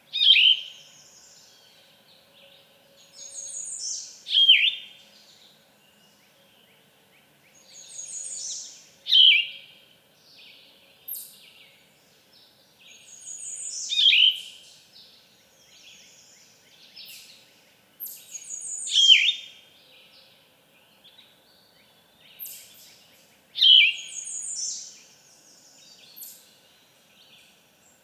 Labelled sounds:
Yellow-throated Vireo (Vireo flavifrons)
- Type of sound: song